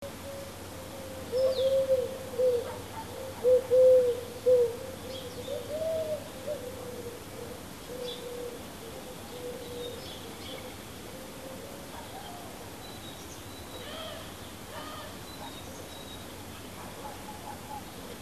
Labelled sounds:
Eurasian Collared Dove (Streptopelia decaocto)
- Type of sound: call, song
- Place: Lagos, Faro, Portugal
- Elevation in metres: 0
- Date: 2014-08-18 07:12